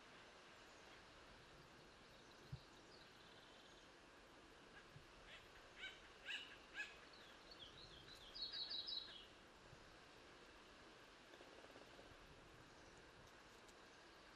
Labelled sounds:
Acorn Woodpecker (Melanerpes formicivorus)